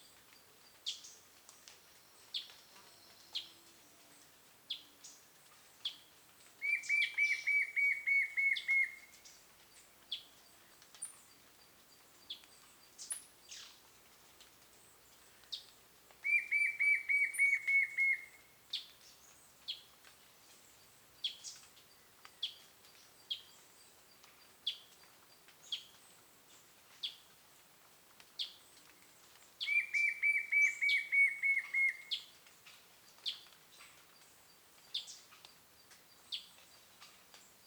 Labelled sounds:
White-shouldered Fire-eye (Pyriglena leucoptera)